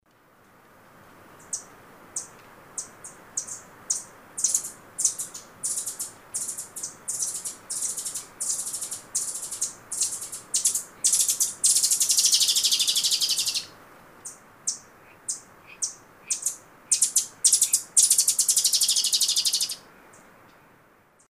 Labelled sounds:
Dusky Bush Tanager (Chlorospingus semifuscus)
- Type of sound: song
- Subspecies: semifuscus
- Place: Esmeraldas: Cayapachupa, Cordillera de Toisán, Cotacachi-Cayapas Ecological Reserve, Ecuador
- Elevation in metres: 2850
- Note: Moore et al. 2013: Bird Sounds of Ecuador DVD 2 agitated birds